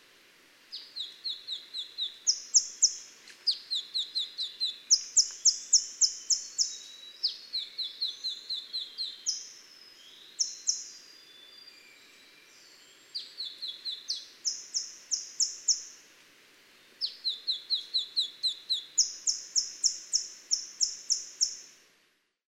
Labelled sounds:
Temminck's Sunbird (Aethopyga temminckii)
- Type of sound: song